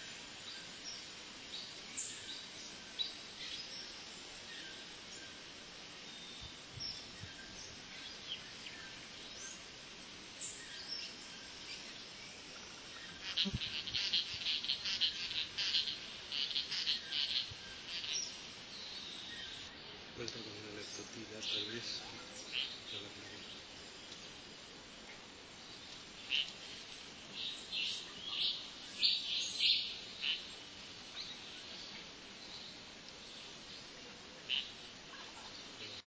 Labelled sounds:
Masked Tityra (Tityra semifasciata)
- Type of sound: call